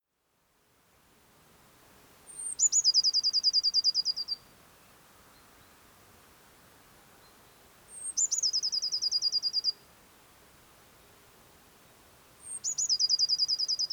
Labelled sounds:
Eurasian Blue Tit (Cyanistes caeruleus)
- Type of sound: song
- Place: Baden-Württemberg (near Vaihingen an der Enz), Stuttgart, Baden-Württemberg, Germany
- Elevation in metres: 280
- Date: 2017-02-26 17:55
- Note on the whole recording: Perched on a fruit tree surrounded by farmland. Sunset